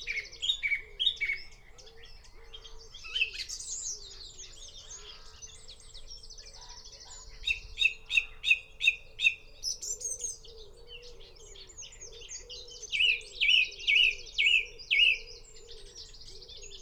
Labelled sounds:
Song Thrush (Turdus philomelos)
- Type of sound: song